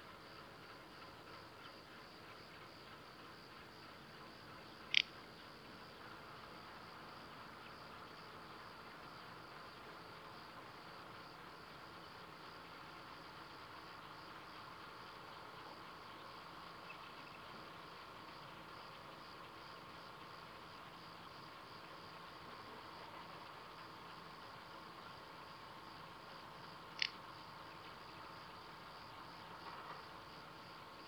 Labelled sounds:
Little Bustard (Tetrax tetrax)
- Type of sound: song